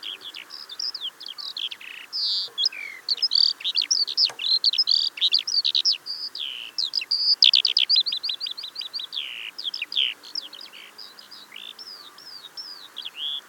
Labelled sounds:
Eurasian Skylark (Alauda arvensis)
- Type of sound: song
- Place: Saint-Hilarion, Yvelines, Île-de-France, France
- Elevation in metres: 160
- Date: 2020-02-18 09:30